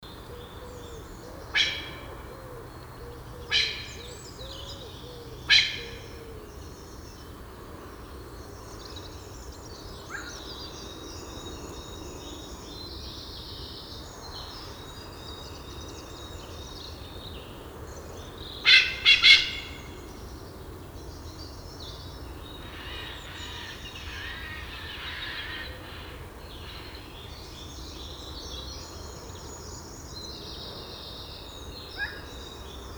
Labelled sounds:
Lady Amherst's Pheasant (Chrysolophus amherstiae)
- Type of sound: call
- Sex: male
- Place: Central Bedfordshire, England, United Kingdom
- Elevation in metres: 100
- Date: 1995-04-24 06:30
- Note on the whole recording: Lady A soundscape ... parabolic ... not filtered ... no idea of the current status of this species